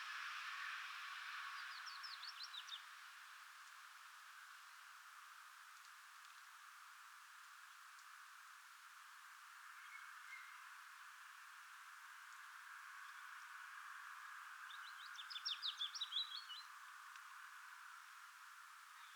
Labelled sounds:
Willow Warbler (Phylloscopus trochilus)
- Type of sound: song
- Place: Aix-en-Provence, Bouches-du-Rhône, Provence-Alpes-Côte d'Azur, France
- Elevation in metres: 160
- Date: 2020-04-03 10:30